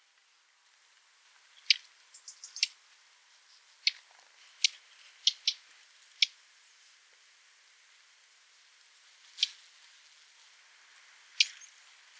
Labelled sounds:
Dusky Warbler (Phylloscopus fuscatus)
- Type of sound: call
- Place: Armorique Natural Regional Park (near Ouessant), Finistère, Bretagne, France
- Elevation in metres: 30
- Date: 2018-11-02 14:00